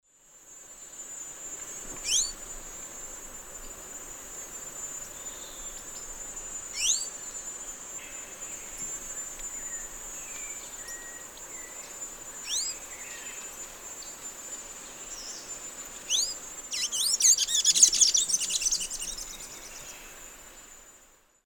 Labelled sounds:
Blue-grey Tanager (Thraupis episcopus)
- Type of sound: call, song
- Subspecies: quaesita
- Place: Manabí: Río Ayampe, Ecuador
- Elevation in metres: 25
- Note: Moore et al. 2013: Bird Sounds of Ecuador DVD First 2 intervals halved